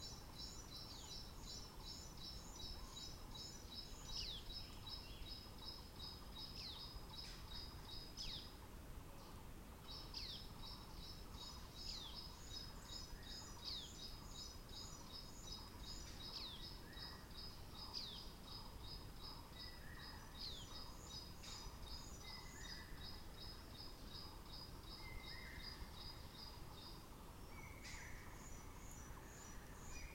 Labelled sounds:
Ashy Prinia (Prinia socialis)
- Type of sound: call
- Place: Weizeho, Phek, Nagaland, India
- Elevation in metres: 1400
- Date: 2016-04-16 05:30